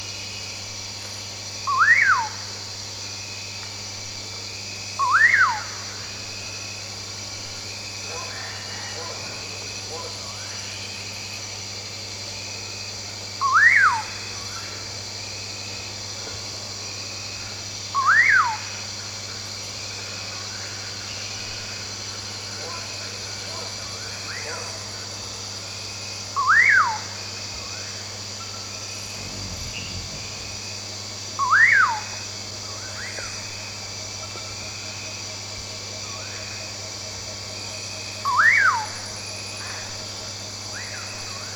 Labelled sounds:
Pauraque (Nyctidromus albicollis)
- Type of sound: call
- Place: Yasuni Research Station, Ecuador
- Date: 2002-09-23 21:00
- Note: Distance to mike: 40 m. series of calls. Habitat: Evergreen lowland forest, Terra firme forest, Ridge-top. Ref: EC02A120